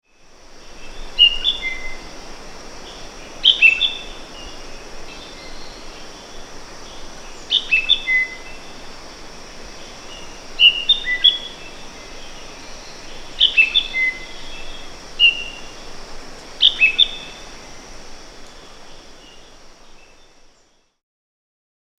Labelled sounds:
Chestnut Bulbul (Hemixos castanonotus)
- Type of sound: song
- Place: Tam Dao, Vietnam
- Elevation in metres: 800